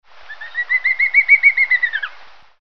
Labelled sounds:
Spot-breasted Antvireo (Dysithamnus stictothorax)
- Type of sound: song
- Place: PN Itatiaia-Hotel Simon, Rio de Janeiro, Brazil
- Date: 1992-09-08